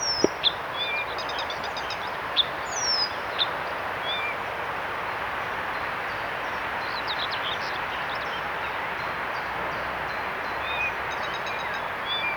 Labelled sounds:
Blyth's Reed Warbler (Acrocephalus dumetorum)
- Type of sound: song
- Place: Winogrady (near Poznań), Poznań, Wielkopolskie, Poland
- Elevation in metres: 60
- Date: 2020-06-25 06:30